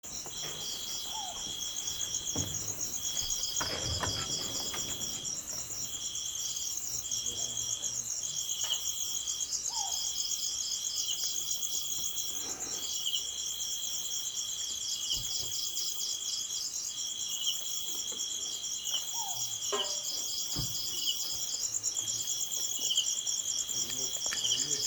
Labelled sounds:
Collared Scops Owl (Otus lettia)
- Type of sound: song
- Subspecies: lettia
- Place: Loikaw, Kayah, Myanmar
- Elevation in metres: 900
- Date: 2015-10-09 22:30